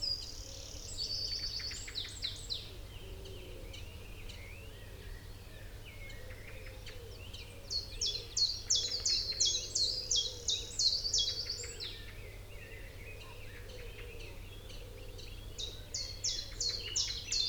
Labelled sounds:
Common Chiffchaff (Phylloscopus collybita)
- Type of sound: song